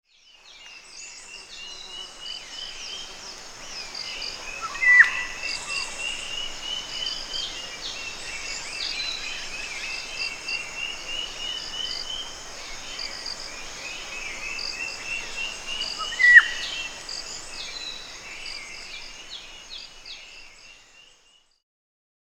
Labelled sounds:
White-lored Oriole (Oriolus albiloris)
- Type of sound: song
- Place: Hamut, Baliuag, Sierra Madre Mountains, Luzon, Philippines
- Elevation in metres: 800